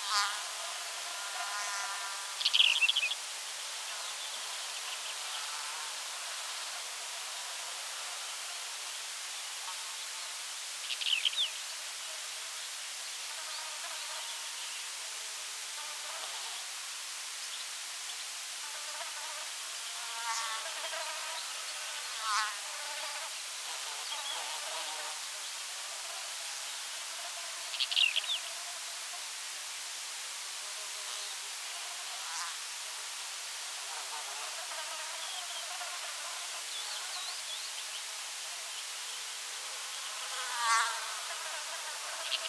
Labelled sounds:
Western Black-eared Wheatear (Oenanthe hispanica)